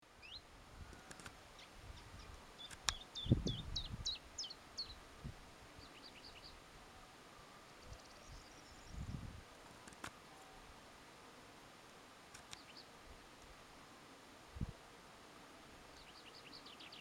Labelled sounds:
Corn Bunting (Emberiza calandra)
- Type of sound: song
- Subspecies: calandra
- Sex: male
- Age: adult
- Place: Toky, Pidvolochys'kyi district, Ternopil's'ka oblast, Ukraine
- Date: 2020-04-19 10:54